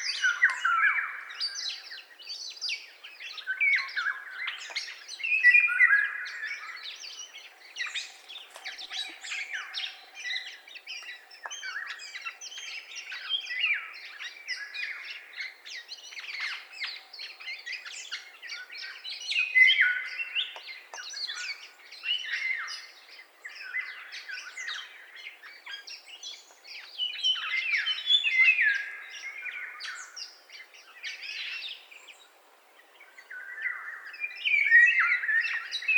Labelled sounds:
Eurasian Golden Oriole (Oriolus oriolus)